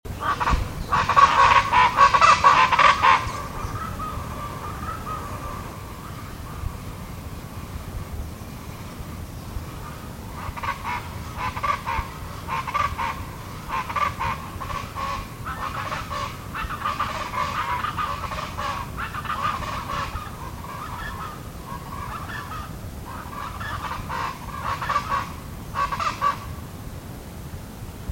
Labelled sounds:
Rufous-vented Chachalaca (Ortalis ruficauda)
- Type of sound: duet
- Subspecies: ruficauda
- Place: Hato Masaguaral, 54 km S Calabozo, Aragua, Venezuela
- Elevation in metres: 64
- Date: 1985-01-13 08:30